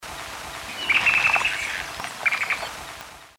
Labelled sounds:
Ruddy Turnstone (Arenaria interpres)
- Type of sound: flight call
- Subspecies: morinella
- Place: Maraú, BA. Campinho, Brazil
- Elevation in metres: 50
- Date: 2001-01-22 08:21
- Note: Road to Campinho. Mud flats with mangroves